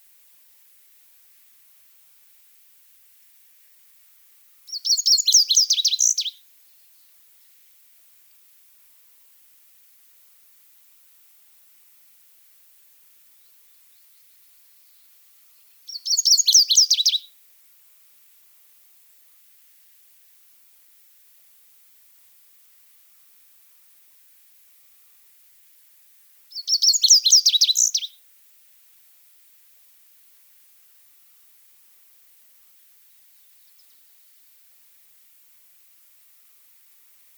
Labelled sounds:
Lazuli Bunting (Passerina amoena)
- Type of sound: song